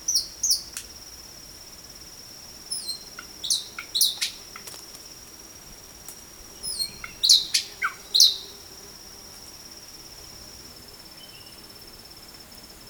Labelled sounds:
Thrush Nightingale (Luscinia luscinia)